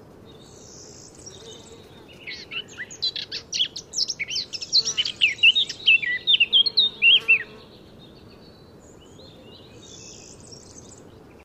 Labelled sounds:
Eurasian Blackcap (Sylvia atricapilla)
- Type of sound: song